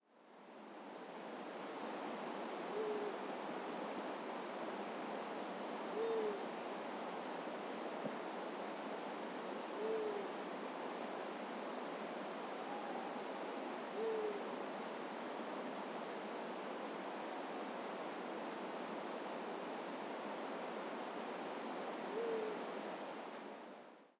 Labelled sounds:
Long-eared Owl (Asio otus)
- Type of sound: song
- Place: ROD Browarnik (near Tychy), Tychy, śląskie, Poland
- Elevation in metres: 260
- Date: 2020-03-21 18:25
- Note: Mixed forest, high pass filter 200 Hz 48 dB, low pass filter 5000 Hz 6 dB, ZOOM H1n